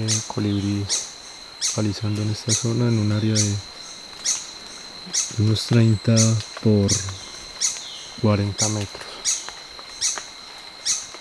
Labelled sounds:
Green Hermit (Phaethornis guy)
- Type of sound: song